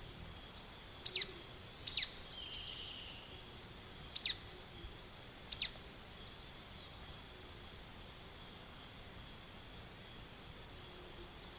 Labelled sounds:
Golden-crowned Flycatcher (Myiodynastes chrysocephalus)